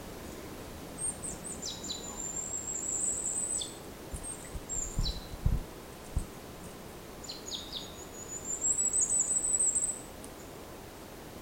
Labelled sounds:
Common Firecrest (Regulus ignicapilla)
- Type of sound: song
- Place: near Truskaw, mazowieckie, Poland
- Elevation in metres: 80
- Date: 2016-04-10 08:00